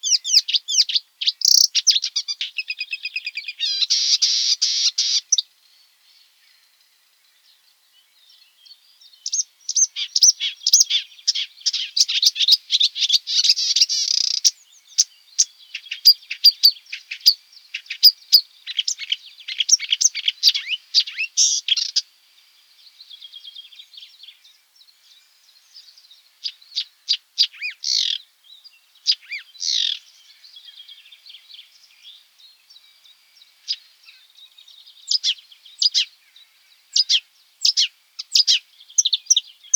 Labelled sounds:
Marsh Warbler (Acrocephalus palustris)
- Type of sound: song